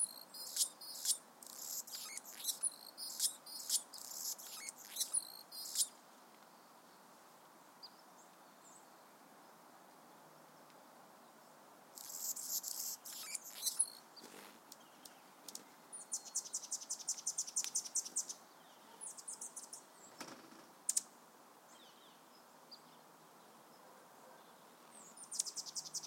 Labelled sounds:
Anna's Hummingbird (Calypte anna)